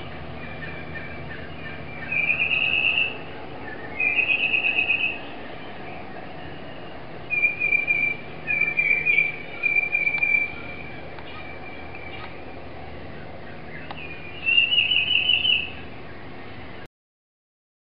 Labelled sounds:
Noisy Miner (Manorina melanocephala)
- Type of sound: call